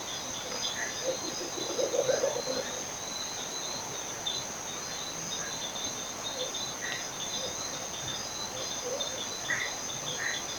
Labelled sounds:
Band-bellied Owl (Pulsatrix melanota)